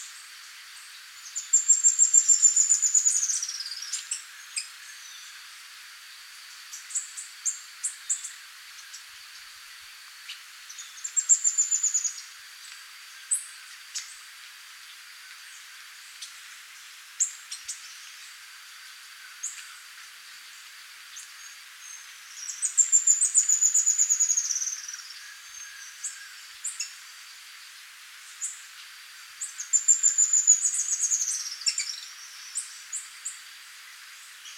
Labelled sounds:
Ash-browed Spinetail (Cranioleuca curtata)
- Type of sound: song